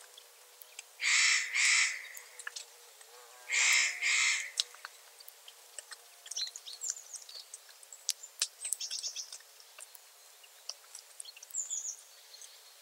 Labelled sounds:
Spotted Nutcracker (Nucifraga caryocatactes)
- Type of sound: call